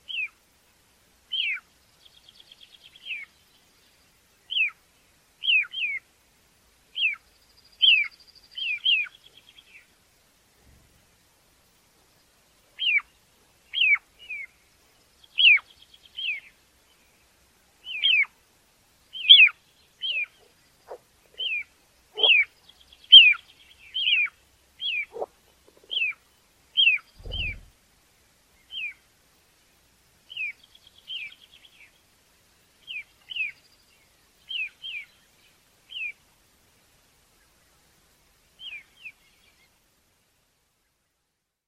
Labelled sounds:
Little Ringed Plover (Charadrius dubius)